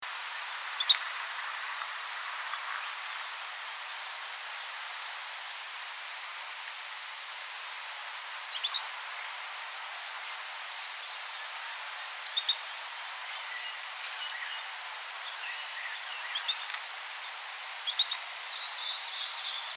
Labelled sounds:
New Guinea Thornbill (Acanthiza murina)
- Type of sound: call
- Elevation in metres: 3100
- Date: 2013-07-24 16:01
- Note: quiet calls whilst foraging